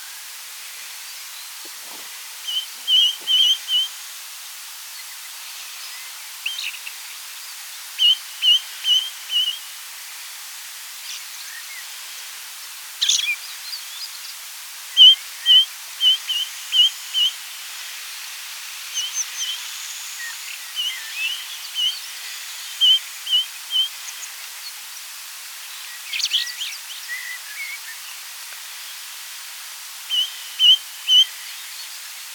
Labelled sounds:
Ring Ouzel (Turdus torquatus)
- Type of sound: song